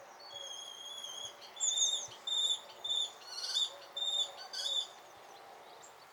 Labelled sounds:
Common Kestrel (Falco tinnunculus)
- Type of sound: call
- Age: juvenile
- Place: Chassey, Côte-d'Or, Bourgogne-Franche-Comté, France
- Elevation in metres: 320
- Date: 2023-08-12 07:00
- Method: in the hand